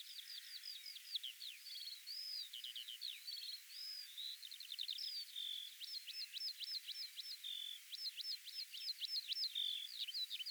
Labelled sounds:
Eurasian Skylark (Alauda arvensis)
- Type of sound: song